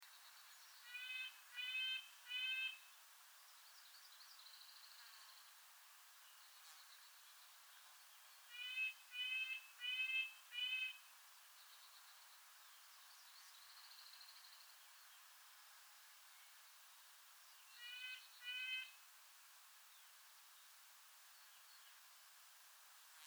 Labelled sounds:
Red-breasted Nuthatch (Sitta canadensis)
- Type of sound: call
- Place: Clark Peak area, Pinaleño Mountains, Graham County, Arizona, United States
- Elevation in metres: 2700
- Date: 2020-06-11 10:17